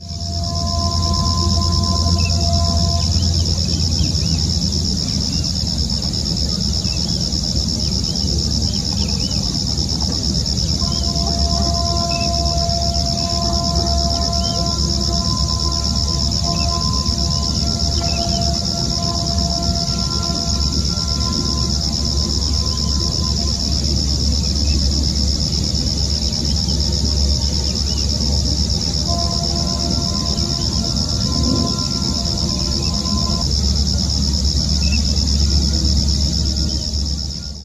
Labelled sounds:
Yellow-billed Teal (Anas flavirostris)
- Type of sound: song
- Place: Nueve Hespérides-Departamento de Salto, Uruguay
- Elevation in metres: 20
- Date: 2020-08-08 18:00